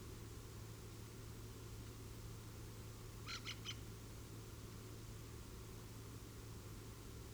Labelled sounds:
Ring Ouzel (Turdus torquatus)
- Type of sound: nocturnal flight call
- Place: Guerfand, Saône-et-Loire, Bourgogne-Franche-Comté, France
- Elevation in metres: 200
- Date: 2021-10-24 05:10